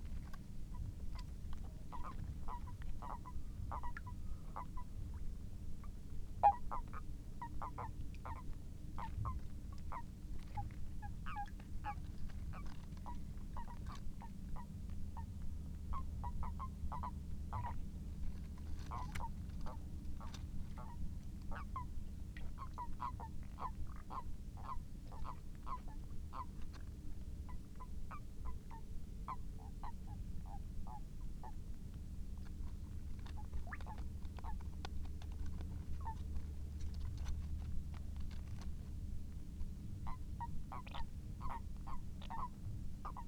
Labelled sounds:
Common Toad (Bufo bufo)
- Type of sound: advertisement call